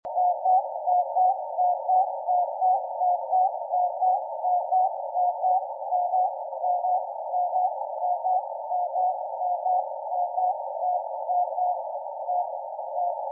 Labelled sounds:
Toucan Barbet (Semnornis ramphastinus)
- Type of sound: song
- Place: Mindo, Pichincha, Ecuador
- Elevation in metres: 1250
- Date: 1996-07-09